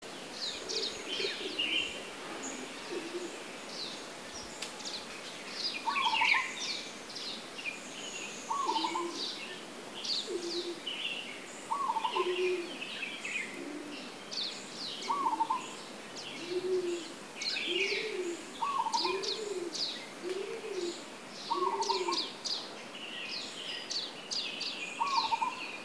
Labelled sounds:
Mauritius Grey White-eye (Zosterops mauritianus)
- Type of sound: call
- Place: Port Louis, Port Louis, Port Louis, Mauritius
- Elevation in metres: 280
- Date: 2014-10-17 08:00